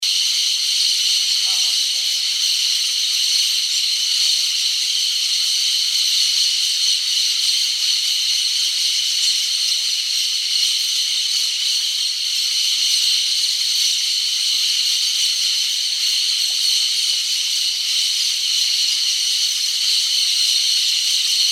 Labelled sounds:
Cobalt-winged Parakeet (Brotogeris cyanoptera)
- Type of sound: call
- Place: Yasuni NP at Parakeet Lick, Orellana, Ecuador
- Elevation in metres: 250
- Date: 2009-07-03 10:00
- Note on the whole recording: Din of hundreds of individuals at lick inside forest